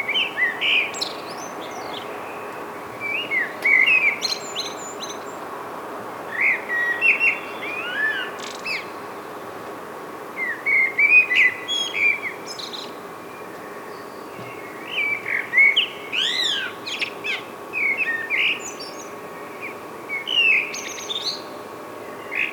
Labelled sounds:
Common Blackbird (Turdus merula)
- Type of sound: song